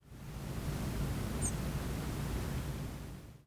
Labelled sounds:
European Robin (Erithacus rubecula)
- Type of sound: call
- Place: Gmina Rydzyna (near Dąbcze), leszczyński, Wielkopolskie, Poland
- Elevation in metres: 90
- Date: 2019-08-27 03:10
- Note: Nocturnal recording at small water reservoir (40 ha) close to small city. Zoom H1